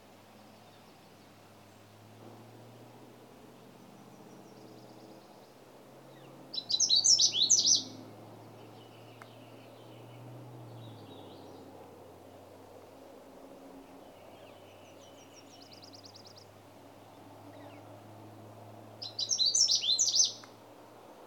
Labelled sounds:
Canada Warbler (Cardellina canadensis)